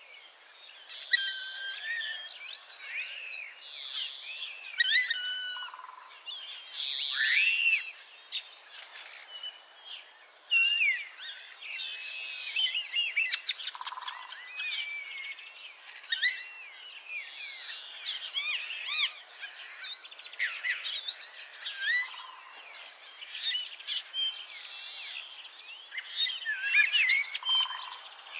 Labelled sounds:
Common Starling (Sturnus vulgaris)